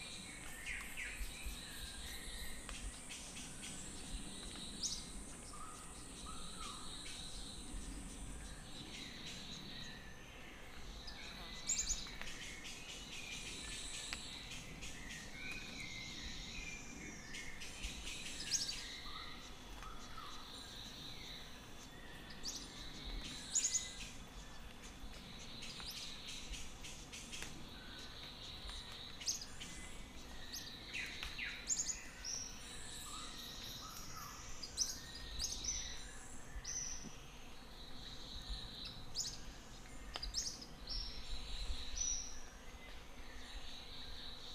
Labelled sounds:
Sao Paulo Tyrannulet (Phylloscartes paulista)